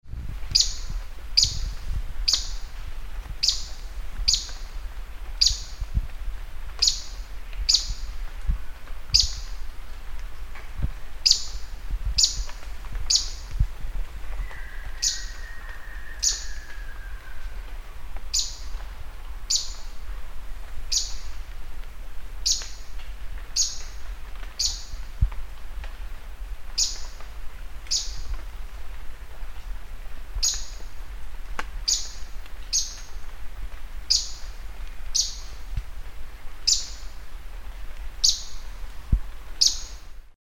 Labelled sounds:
Dusky Leaftosser (Sclerurus obscurior)
- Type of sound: call
- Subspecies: peruvianus
- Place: ARCC, Madre de Dios, Peru
- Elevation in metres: 150
- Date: 2009-07-25 16:40